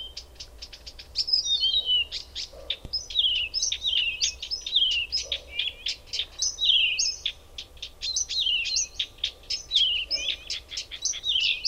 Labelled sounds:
Blyth's Reed Warbler (Acrocephalus dumetorum)